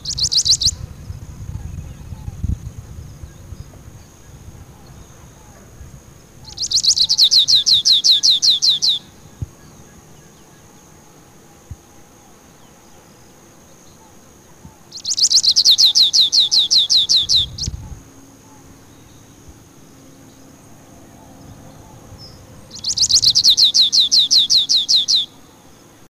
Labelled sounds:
Stripe-tailed Yellow Finch (Sicalis citrina)